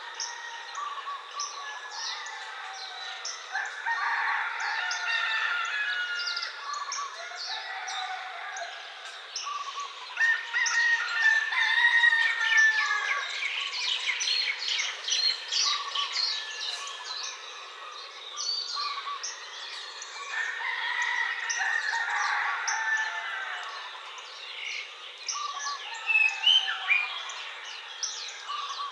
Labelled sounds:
Red Junglefowl (Gallus gallus)
- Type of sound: call